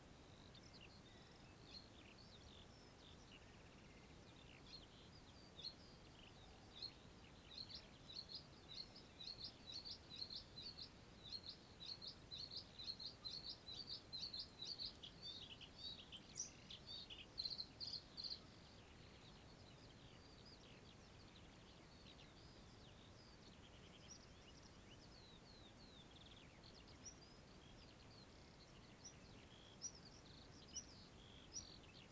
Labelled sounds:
Bluethroat (Luscinia svecica)
- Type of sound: song